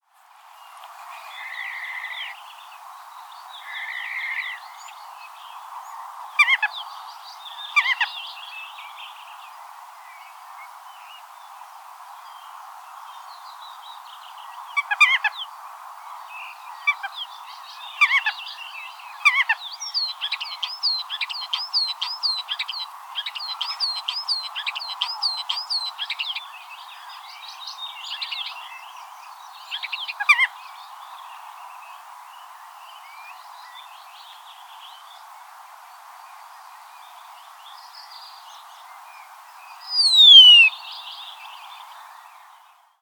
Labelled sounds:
Common Starling (Sturnus vulgaris)
- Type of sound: song
- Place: Suederholmer Moor, Heide, Dithmarschen, Schleswig-Holstein, Germany
- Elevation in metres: 2
- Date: 2012-04-18